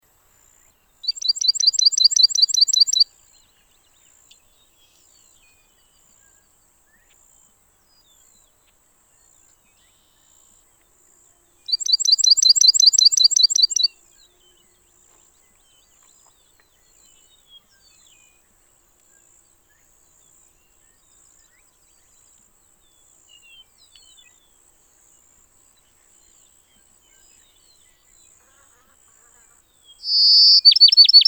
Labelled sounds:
Bachman's Sparrow (Peucaea aestivalis)
- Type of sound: song
- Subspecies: aestivalis
- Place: Three Lakes WMA, Prairie Lakes Unit, Osceola Co., Florida, United States
- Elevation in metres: 20
- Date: 2012-05-21 10:30
- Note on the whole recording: natural vocalization; daytime song from a bird in short palmetto grassland with no taller trees. Note the first two strophes lack initial buzzes and sound similar to some other trilling species in the east